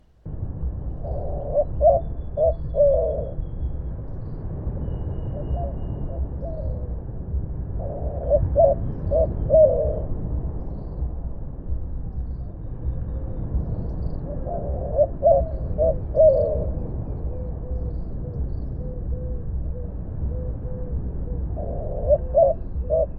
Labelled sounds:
White-winged Dove (Zenaida asiatica)
- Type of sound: song
- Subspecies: mearnsi
- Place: Cerca de Maviri, Ahome, Sinaloa, Mexico
- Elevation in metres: 0
- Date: 2020-07-04 09:30